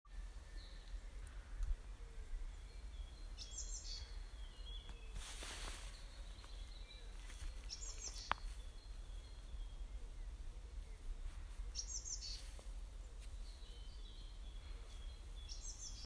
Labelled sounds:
Great Tit (Parus major)
- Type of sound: aberrant
- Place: Forest, Poland
- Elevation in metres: 143
- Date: 2022-04-29 16:00